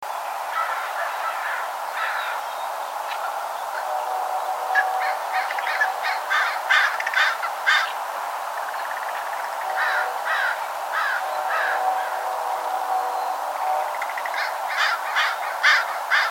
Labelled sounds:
American Crow (Corvus brachyrhynchos)
- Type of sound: call
- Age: adult
- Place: Darma Zen Rain Center, Portland, Multnomah County, Oregon, United States
- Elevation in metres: 70
- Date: 2019-01-30 10:37
- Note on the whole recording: Flock of birds bathing in puddles and hanging out in the general area